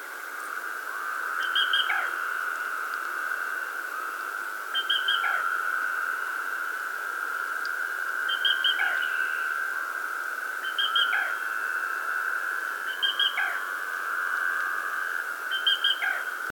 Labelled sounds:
Black Rail (Laterallus jamaicensis)
- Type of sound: song